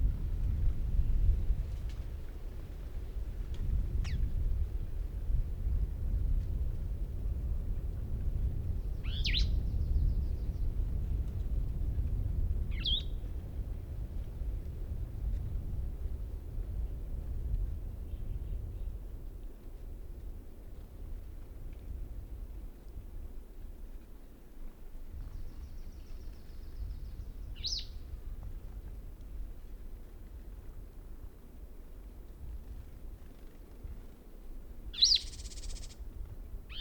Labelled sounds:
Plumbeous Vireo (Vireo plumbeus)
- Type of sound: song